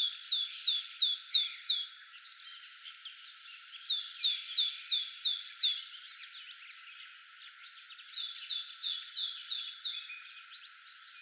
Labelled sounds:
Great Tit (Parus major)